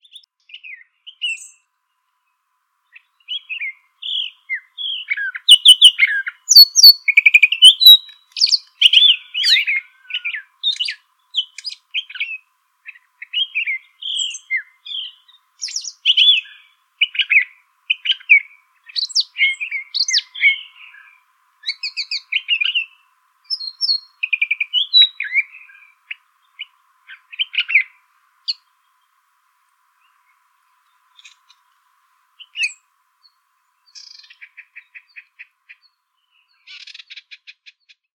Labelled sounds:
White-throated Robin-Chat (Cossypha humeralis)
- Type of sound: song
- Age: adult
- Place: City of Matlosana (near Klerksdorp), Southern DC, North West, South Africa
- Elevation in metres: 1400
- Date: 2021-06-19 07:30